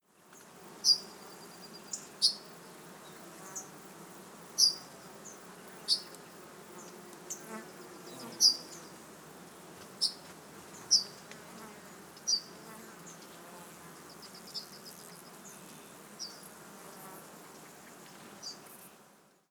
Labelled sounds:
Yellowhammer (Emberiza citrinella)
- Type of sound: call
- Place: Mélagues, Aveyron, Occitanie, France
- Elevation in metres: 900
- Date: 2020-07-19 10:15